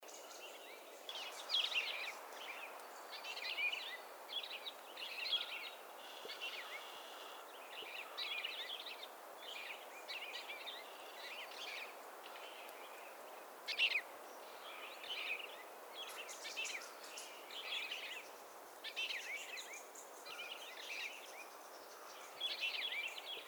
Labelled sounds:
Cassin's Finch (Haemorhous cassinii)
- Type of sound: call, song
- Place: Observatorio area, Sierra San Pedro Martir, Baja California, Mexico
- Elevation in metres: 2500
- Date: 2006-05-10
- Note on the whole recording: perched flock